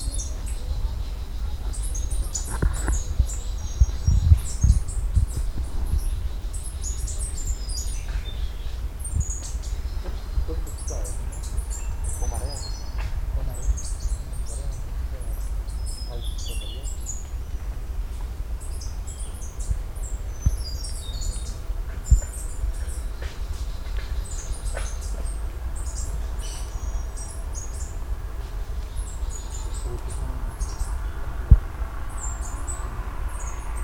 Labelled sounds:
Black-cheeked Warbler (Basileuterus melanogenys)